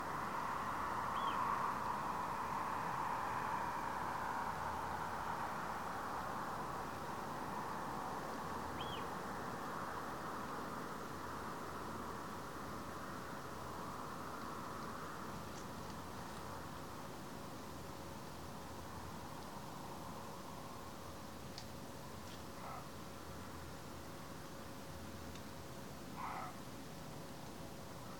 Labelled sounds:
Eurasian Oystercatcher (Haematopus ostralegus)
- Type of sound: nocturnal flight call
- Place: Hachmühlen, Niedersachsen, Germany
- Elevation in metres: 110
- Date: 2021-06-26 03:08